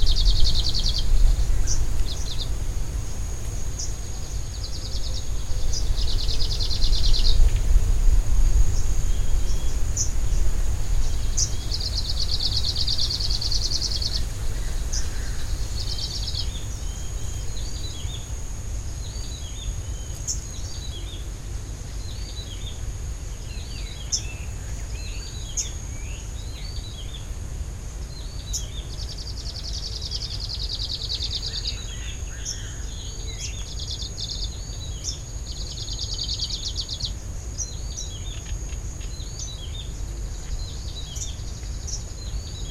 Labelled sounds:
Arctic Warbler (Phylloscopus borealis)